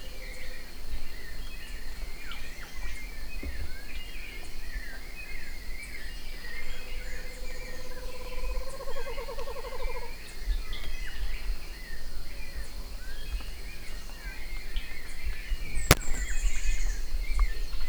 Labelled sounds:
Scaled Antpitta (Grallaria guatimalensis)
- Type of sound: subsong